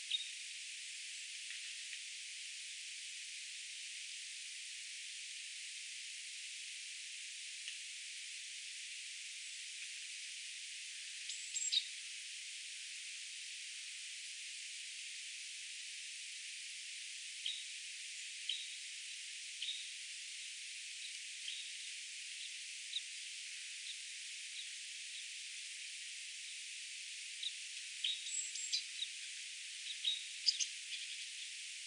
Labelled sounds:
Red Crossbill (Loxia curvirostra)
- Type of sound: call